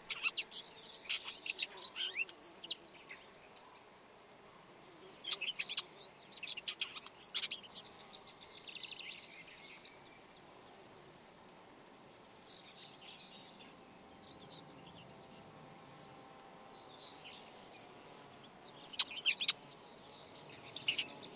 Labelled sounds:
Red-backed Shrike (Lanius collurio)